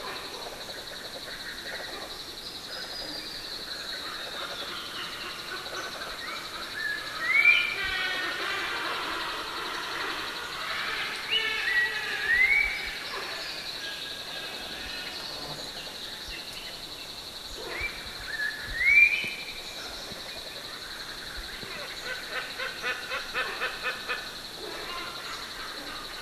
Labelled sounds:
Tanzanian Illadopsis (Illadopsis distans)